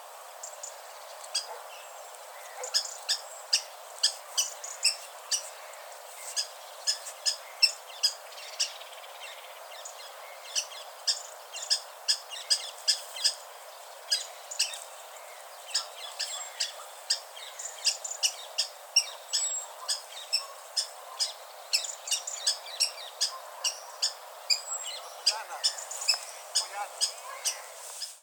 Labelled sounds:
Water Rail (Rallus aquaticus)
- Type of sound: call